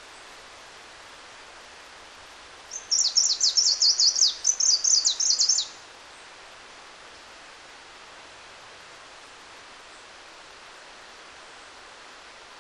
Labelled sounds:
Greenish Warbler (Phylloscopus trochiloides)
- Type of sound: song